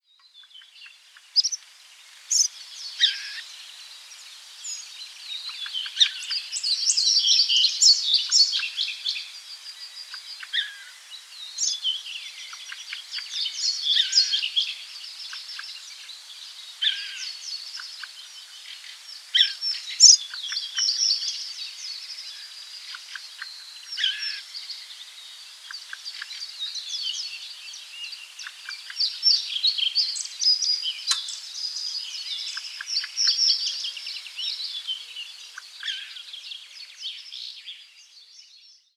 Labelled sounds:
European Pied Flycatcher (Ficedula hypoleuca)
- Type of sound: call
- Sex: male
- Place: Hammervatnet, Levanger, Nord-Trøndelag, Norway
- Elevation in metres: 30
- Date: 2015-05-13 07:30
- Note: Male performing low volume, strange sounds